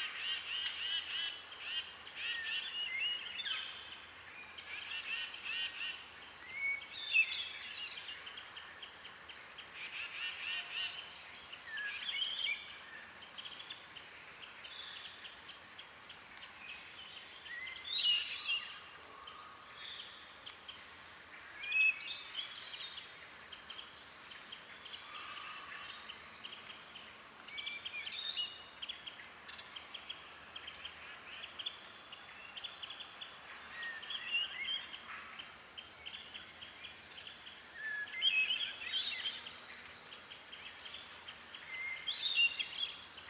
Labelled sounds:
Hermit Thrush (Catharus guttatus)